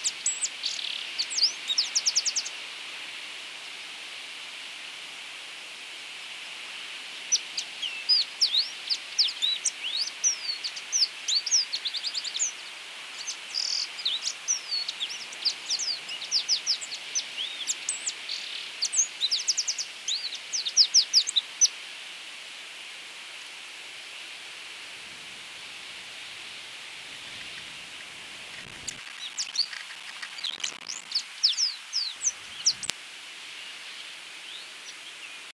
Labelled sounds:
Drakensberg Siskin (Crithagra symonsi)
- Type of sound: song